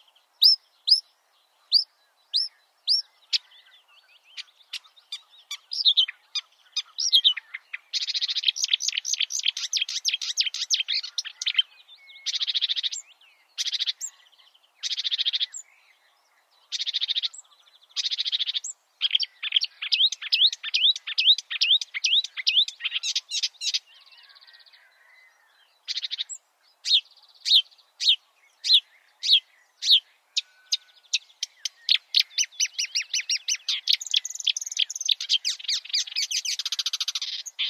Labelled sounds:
Marsh Warbler (Acrocephalus palustris)
- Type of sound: song